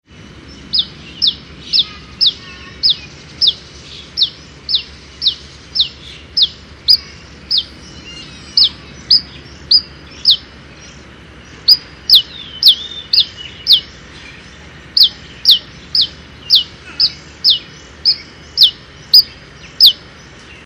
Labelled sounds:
Olive-backed Sunbird (Cinnyris jugularis)
- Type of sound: song
- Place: Singapore Botanic Gardens, Singapore
- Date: 2009-06-26